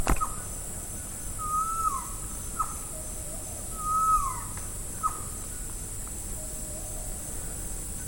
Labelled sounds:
Pavonine Quetzal (Pharomachrus pavoninus)
- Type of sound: song
- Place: Tipishca, Sucumbios, Ecuador
- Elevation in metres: 280
- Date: 2015-10-03 12:50